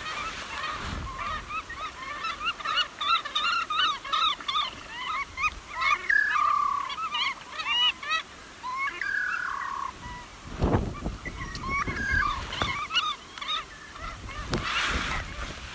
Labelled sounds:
Hooded Grebe (Podiceps gallardoi)